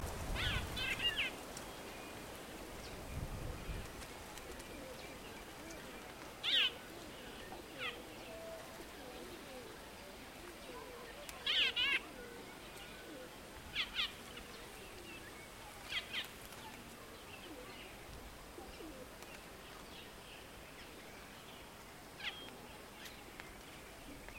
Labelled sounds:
Violet-backed Starling (Cinnyricinclus leucogaster)
- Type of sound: call
- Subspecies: leucogaster
- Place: Kafolo lodge, Kafolo, Ivory Coast
- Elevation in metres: 220
- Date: 2016-04-30 12:00
- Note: Calls from a few birds roosting in a tree